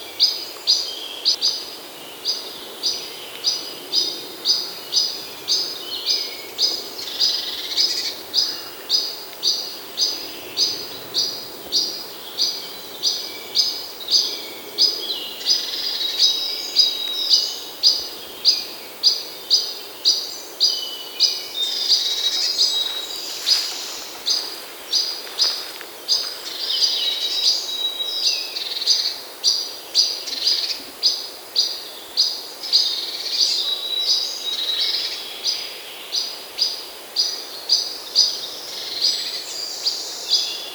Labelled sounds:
European Pied Flycatcher (Ficedula hypoleuca)
- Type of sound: call
- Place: Speulderbos, Putten, Gelderland, Netherlands
- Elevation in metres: 60
- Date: 2022-05-05 10:34